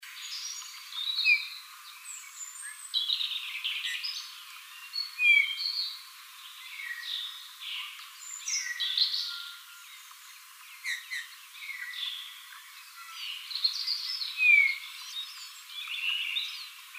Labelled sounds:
Eurasian Bullfinch (Pyrrhula pyrrhula)
- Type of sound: song
- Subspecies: pyrrhula
- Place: Fiby Urskog, Uppland, Sweden
- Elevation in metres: 50
- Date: 2011-04-23 10:15